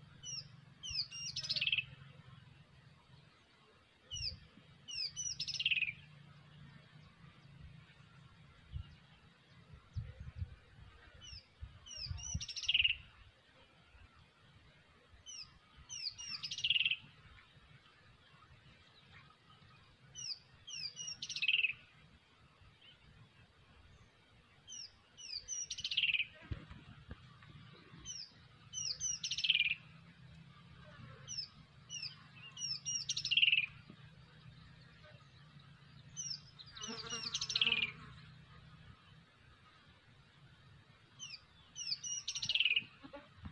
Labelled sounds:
Rattling Cisticola (Cisticola chiniana)
- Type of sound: song